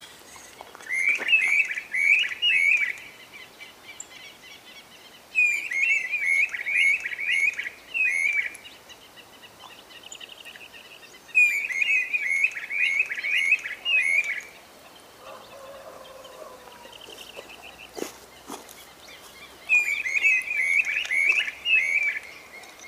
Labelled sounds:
Streamer-tailed Tyrant (Gubernetes yetapa)
- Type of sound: duet
- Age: adult
- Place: São José dos Campos, São Paulo, Brazil
- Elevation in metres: 900
- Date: 2022-07-24 09:10